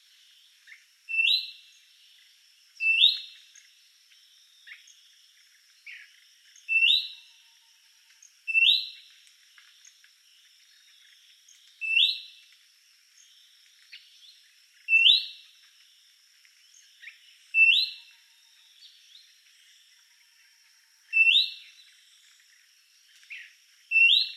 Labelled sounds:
Ferruginous Babbler (Pellorneum bicolor)
- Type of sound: call
- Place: Krung Ching, Nopphitam District, Nakhon Si Thammarat, Thailand
- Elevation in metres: 170
- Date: 2015-02-04 09:30